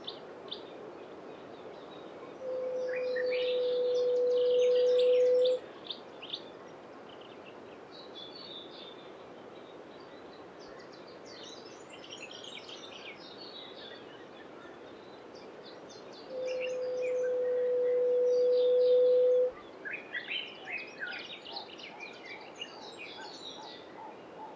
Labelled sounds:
Buff-spotted Flufftail (Sarothrura elegans)
- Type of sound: call